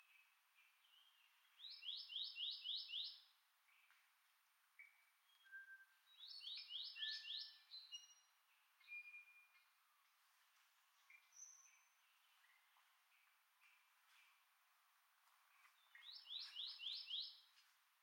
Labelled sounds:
Black-naped Monarch (Hypothymis azurea)
- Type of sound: song
- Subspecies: azurea
- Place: Siburan Penal Colony, Mindoro Occidenal, Philippines
- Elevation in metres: 140
- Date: 2017-12-25 07:30